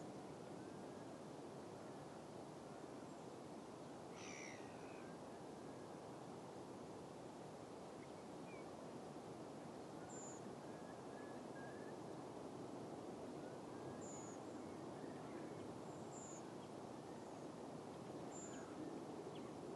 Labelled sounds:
Redwing (Turdus iliacus)
- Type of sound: flight call
- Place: Barleycove, County Cork, Ireland
- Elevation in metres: 0
- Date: 2022-12-11 08:00